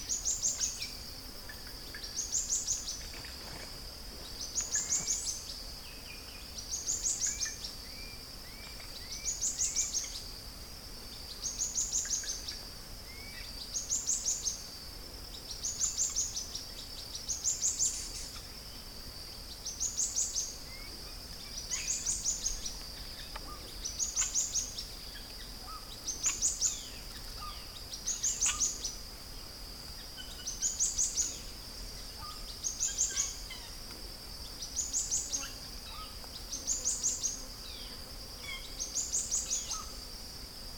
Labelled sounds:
Streaked Xenops (Xenops rutilans)
- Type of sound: song